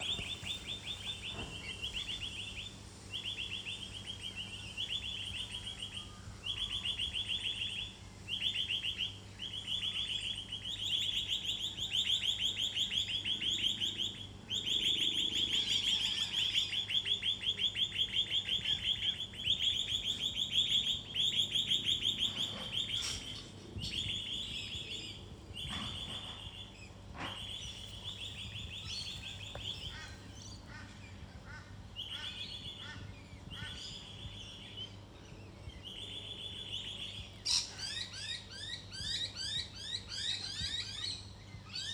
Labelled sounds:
Noisy Miner (Manorina melanocephala)
- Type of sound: alarm call
- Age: adult
- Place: Yaranabee Creek, Port Macquarie, New South Wales, Australia
- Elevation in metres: 30
- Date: 2020-06-28 15:00
- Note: Hawk alarm call from several adult Noisy Miners that were perched high in adjacent trees in urban area. An Australian Goshawk, possibly male based on size, was briefly seen during the recording, flying rapidly over trees and out of sight. Recorded on iPhone